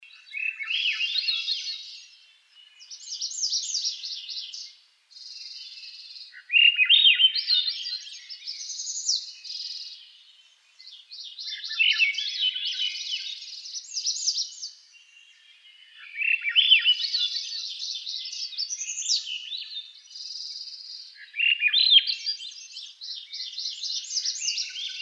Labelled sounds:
Swainson's Thrush (Catharus ustulatus)
- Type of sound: song
- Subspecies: swainsoni
- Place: Meziadin Lake Provincial Park, British Columbia, Canada
- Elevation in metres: 260
- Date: 2014-06-25 03:52